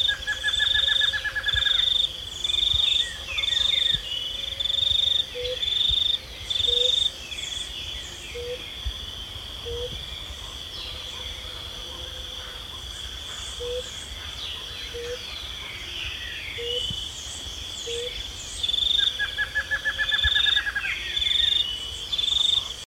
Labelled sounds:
Lined Antshrike (Thamnophilus tenuepunctatus)
- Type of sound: song